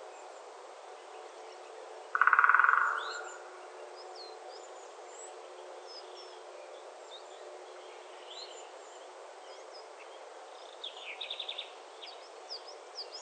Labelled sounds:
Great Spotted Woodpecker (Dendrocopos major)